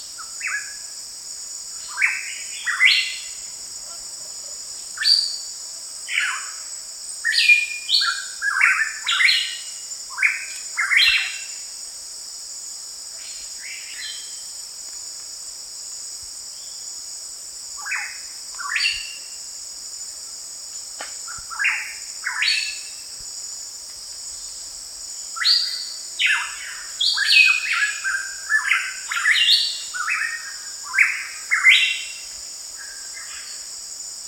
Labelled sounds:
Raja Ampat Pitohui (Pitohui cerviniventris)
- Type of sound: song
- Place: Waigeo Selatan, Kabupaten Raja Ampat, Papua Barat, Indonesia
- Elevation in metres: 110
- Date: 2017-10-12 07:00